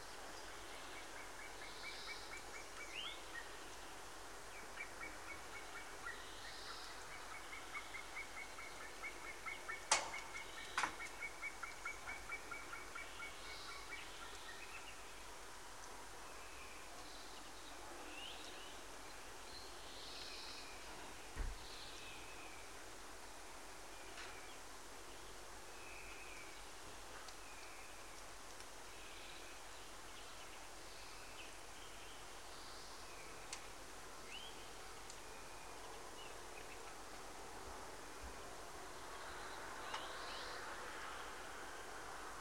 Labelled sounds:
White-tailed Eagle (Haliaeetus albicilla)
- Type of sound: call